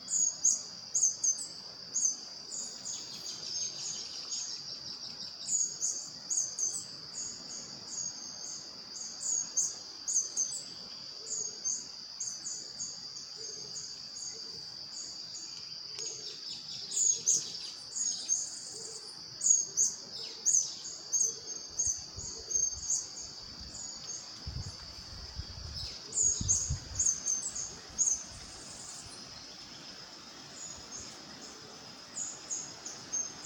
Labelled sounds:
Rufous-tailed Hummingbird (Amazilia tzacatl)
- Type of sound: dawn song